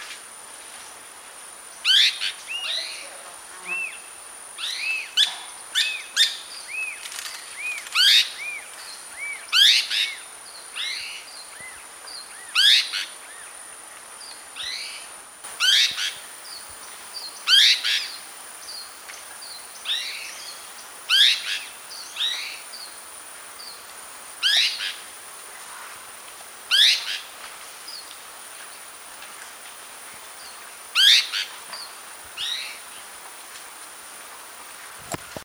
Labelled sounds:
Lesser Kiskadee (Philohydor lictor)
- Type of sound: call